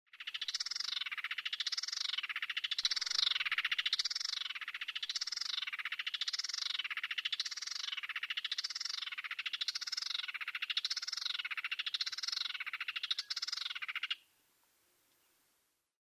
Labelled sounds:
Apolinar's Wren (Cistothorus apolinari)
- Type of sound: song
- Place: PNN Sumapáz, laguna de Chisacá, Colombia
- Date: 2021-11-26 08:00